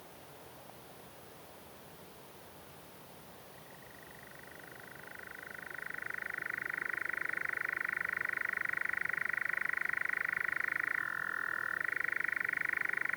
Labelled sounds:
European Nightjar (Caprimulgus europaeus)
- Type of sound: call, flight call, song, wing-clapping
- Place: Rozendaal, Rozendaal, Gelderland, Netherlands
- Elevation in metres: 60
- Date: 2016-06-22 22:28